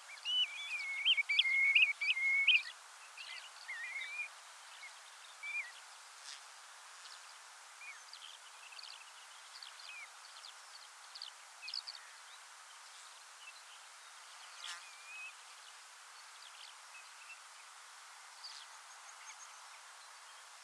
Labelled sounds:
European Golden Plover (Pluvialis apricaria)
- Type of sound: flight call